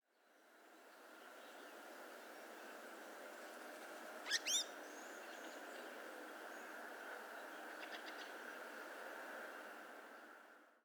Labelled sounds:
Fieldfare (Turdus pilaris)
- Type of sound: flight call
- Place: Tychy Hetmańska (near Tychy), Tychy, śląskie, Poland
- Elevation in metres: 260
- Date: 2021-09-04 06:49